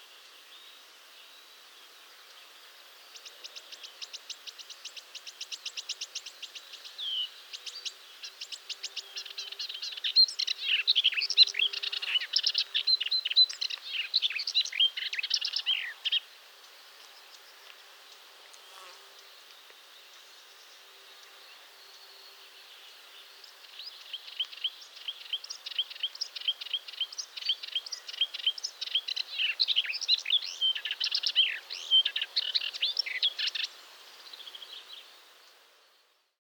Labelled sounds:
Melodious Warbler (Hippolais polyglotta)
- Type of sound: song